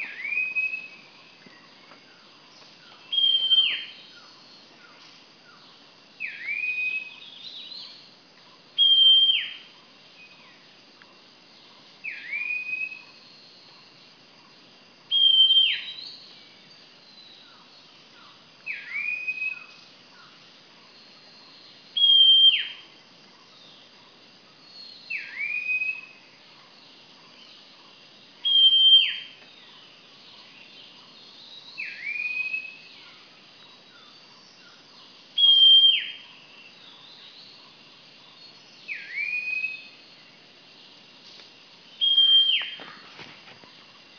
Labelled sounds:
Streaked Wren-Babbler (Gypsophila brevicaudata)
- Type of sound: song